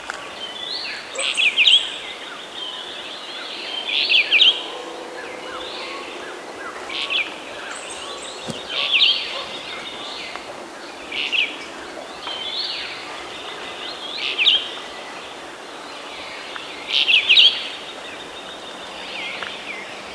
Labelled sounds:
Brown Bullfinch (Pyrrhula nipalensis)
- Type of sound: song